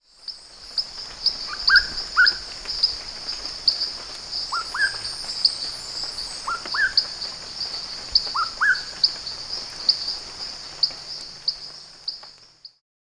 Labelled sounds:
Pauraque (Nyctidromus albicollis)
- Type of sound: call
- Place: Esquinas Rainforest Lodge, La Gamba, Puntarenas, Costa Rica
- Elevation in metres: 90
- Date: 2023-07-03 05:02
- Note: Calls given as it flushed from the road as I approached